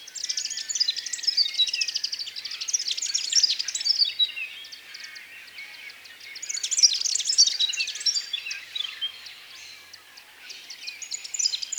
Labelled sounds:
Yellow-rumped Thornbill (Acanthiza chrysorrhoa)
- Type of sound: song